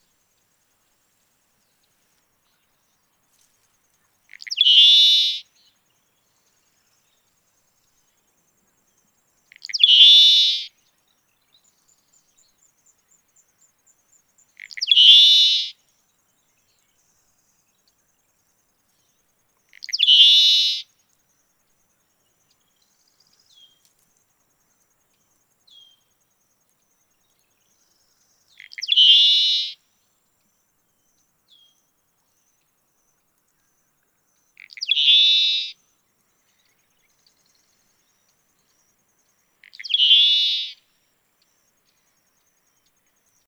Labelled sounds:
Seaside Sparrow (Ammospiza maritima)
- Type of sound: song